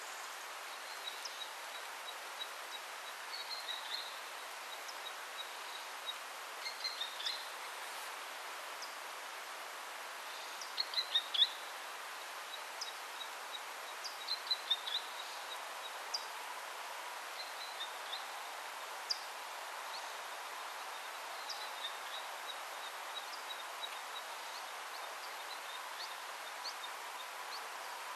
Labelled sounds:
Quailfinch (Ortygospiza atricollis)
- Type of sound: call
- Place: Grahamstown, Western District, Eastern Cape, South Africa
- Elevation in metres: 650
- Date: 2017-02-03 06:00
- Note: Heard this bird calling from grasslands in a deep valley in the early morning in summer